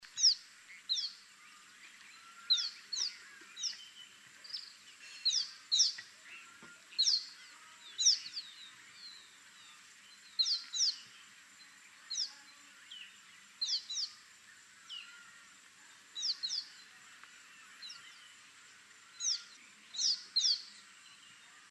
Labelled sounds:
Lesser Striped Swallow (Cecropis abyssinica)